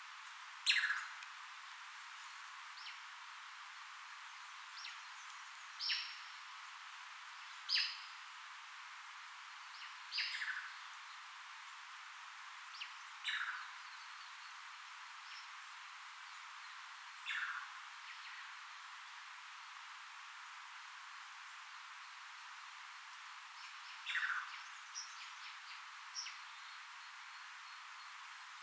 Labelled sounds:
Rwenzori Turaco (Gallirex johnstoni)
- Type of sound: call
- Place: Busongora, Kasese, Western Region, Uganda
- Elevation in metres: 2200
- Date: 2017-04-15 10:30
- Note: Habitat: Edge of bamboo zone with untouched tropical rainforest. Recording modifications: Highpass filter, unsuitable parts cut out of audiofragment, soundtrack was amplified